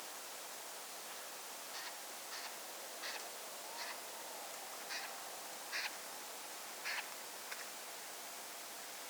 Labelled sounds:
Common Snipe (Gallinago gallinago)
- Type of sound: nocturnal flight call
- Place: Augan, Morbihan, Bretagne, France
- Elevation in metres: 90
- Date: 2020-11-09 02:00